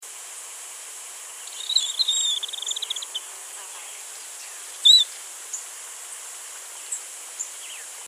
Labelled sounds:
Bolivian Tyrannulet (Zimmerius bolivianus)
- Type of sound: call
- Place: Abra Maruncunca, Puno, Peru
- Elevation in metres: 2050
- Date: 2009-11-08 13:00